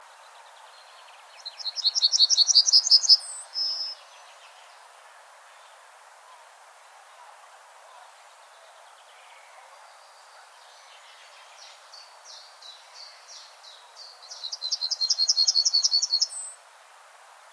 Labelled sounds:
Yellowhammer (Emberiza citrinella)
- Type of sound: song
- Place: Chablais de Cudrefin, VD, Switzerland
- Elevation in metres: 420
- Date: 2016-03-19 11:00